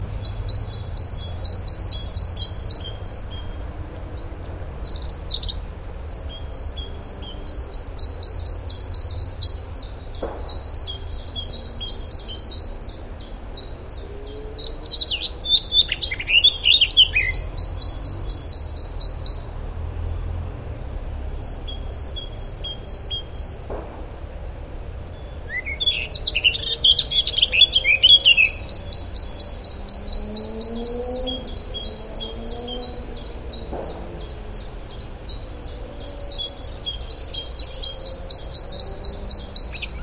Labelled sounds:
Great Tit (Parus major)
- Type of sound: call
- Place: Oostduinen, Meijendel, Den Haag, Netherlands
- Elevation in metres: 0
- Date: 2011-04-25 14:00
- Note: two song types